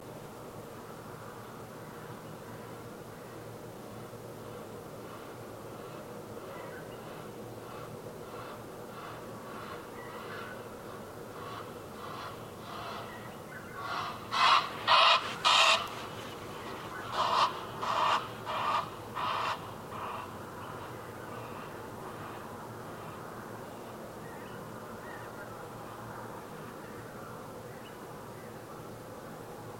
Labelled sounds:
Egyptian Goose (Alopochen aegyptiaca)
- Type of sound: call, flight call
- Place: Driel, Overbetuwe, Gelderland, Netherlands
- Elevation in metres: 10
- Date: 2017-03-10 03:15